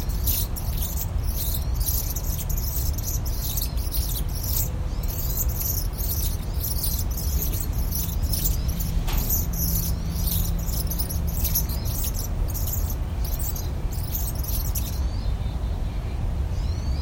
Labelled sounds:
Anna's Hummingbird (Calypte anna)
- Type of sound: song